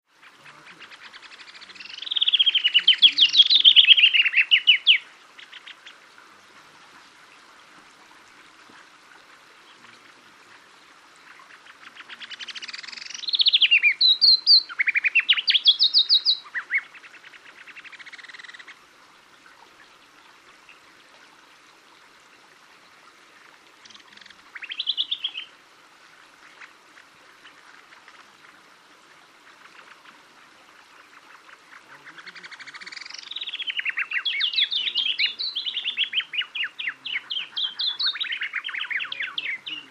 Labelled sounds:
Black-throated Honeyeater (Caligavis subfrenata)
- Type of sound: song
- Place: Lake Habbema, Snow Mountains, Papua, Indonesia
- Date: 2009-07-18